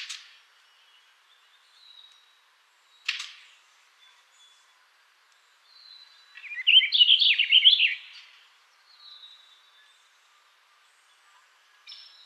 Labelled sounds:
Purple Finch (Haemorhous purpureus)
- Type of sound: song